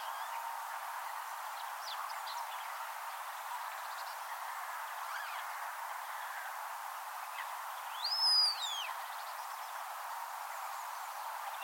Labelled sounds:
Common Starling (Sturnus vulgaris)
- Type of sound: song